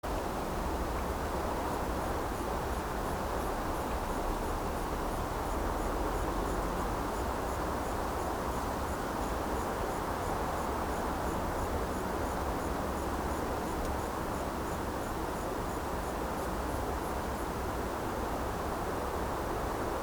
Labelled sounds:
Eumodicogryllus bordigalensis
- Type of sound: calling song
- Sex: male
- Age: adult
- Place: Cheboksary, Gorod Cheboksary, Chuvashia, Russian Federation
- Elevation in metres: 150
- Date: 2017-10-03 20:00